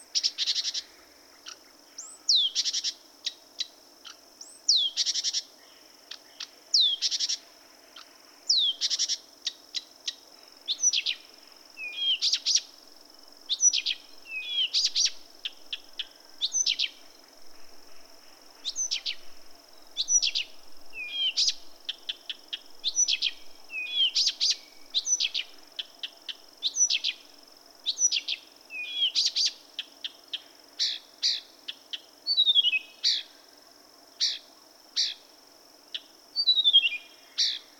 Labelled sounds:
Blyth's Reed Warbler (Acrocephalus dumetorum)